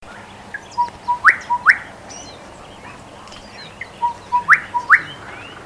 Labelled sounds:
Gorgeous Bushshrike (Telophorus viridis)
- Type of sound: song
- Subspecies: quadricolor
- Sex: male
- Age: adult
- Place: Hluhluwe, North Uthungulu, KwaZulu-Natal, South Africa
- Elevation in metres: 60
- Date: 2019-12-11 15:30
- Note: A male plumaged bird calling incessantly from within a dense thicket